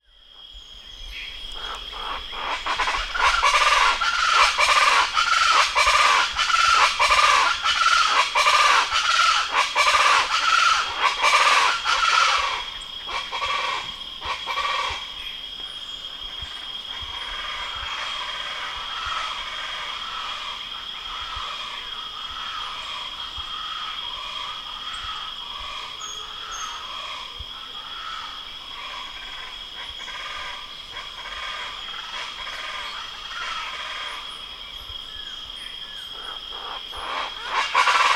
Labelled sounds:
White-bellied Chachalaca (Ortalis leucogastra)
- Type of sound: song
- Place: Los Tarrales, Suchitepéquez, Guatemala
- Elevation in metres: 750
- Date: 2023-03-29 07:17